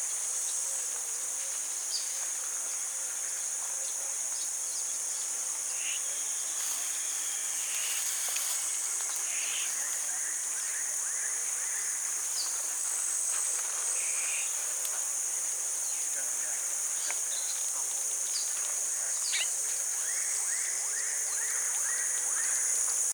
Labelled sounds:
Black-billed Seed Finch (Sporophila atrirostris)
- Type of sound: call